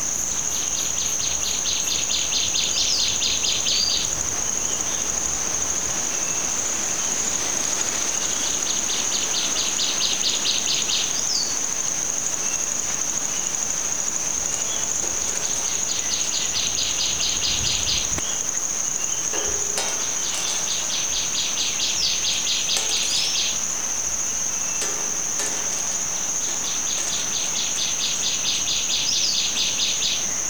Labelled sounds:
Evergreen Forest Warbler (Bradypterus lopezi)
- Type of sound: song